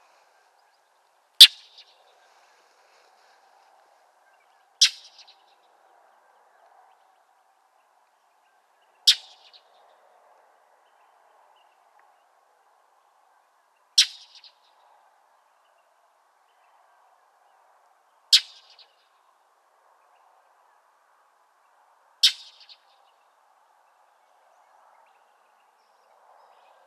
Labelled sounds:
Curve-billed Thrasher (Toxostoma curvirostre)